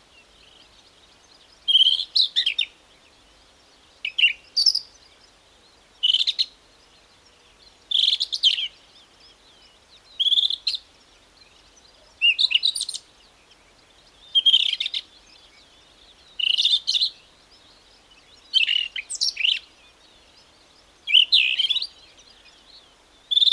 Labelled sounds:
Rufous-tailed Scrub Robin (Cercotrichas galactotes)
- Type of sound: song